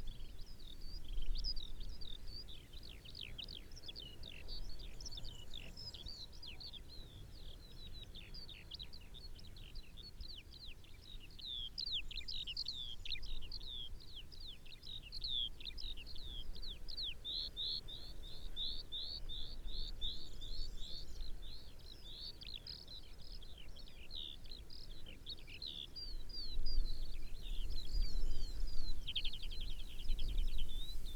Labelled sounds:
Eurasian Skylark (Alauda arvensis)
- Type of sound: song